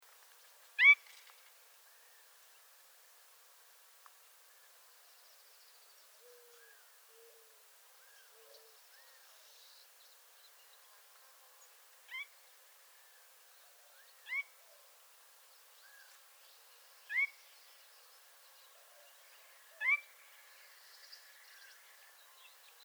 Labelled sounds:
Phainopepla (Phainopepla nitens)
- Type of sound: call
- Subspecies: lepida
- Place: Silver Creek, Perilla Mountains, Cochise County, Arizona, United States
- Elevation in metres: 1300
- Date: 2020-04-21 09:23